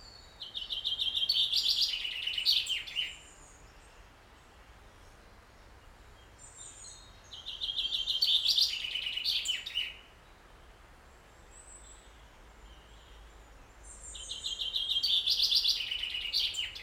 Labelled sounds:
Common Chaffinch (Fringilla coelebs)
- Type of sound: song